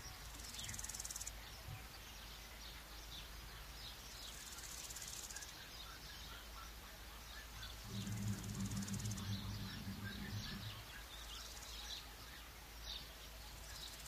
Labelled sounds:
European Bee-eater (Merops apiaster)